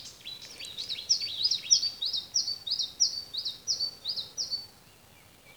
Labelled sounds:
Common Chiffchaff (Phylloscopus collybita)
- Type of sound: song
- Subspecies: tristis
- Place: Kungsbacka Municipality, Hallands län, Sweden
- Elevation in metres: 3
- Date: 2021-06-06 07:00